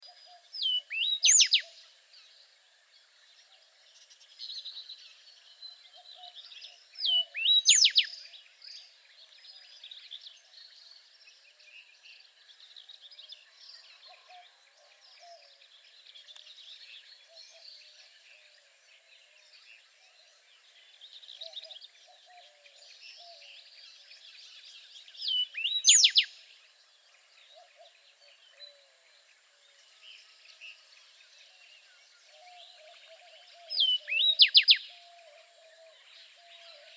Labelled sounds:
Happy Wren (Pheugopedius felix)
- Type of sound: song
- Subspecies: sonorae
- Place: Tesia, Rio Mayo, Sonora, Mexico
- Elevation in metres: 50
- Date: 2019-07-20 07:31
- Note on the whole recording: two birds 2-3 m up in a viney tangle around a trunk in riparian